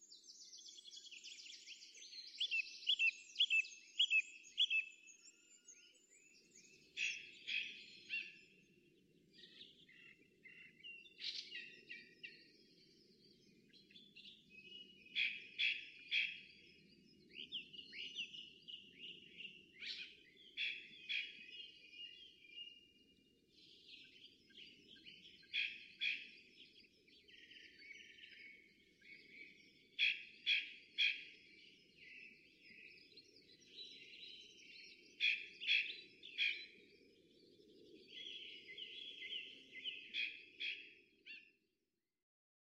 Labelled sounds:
Ring Ouzel (Turdus torquatus)
- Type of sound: song